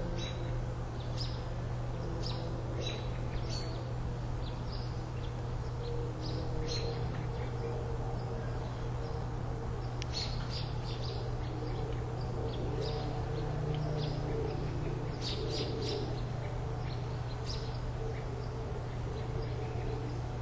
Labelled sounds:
American Robin (Turdus migratorius)
- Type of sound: call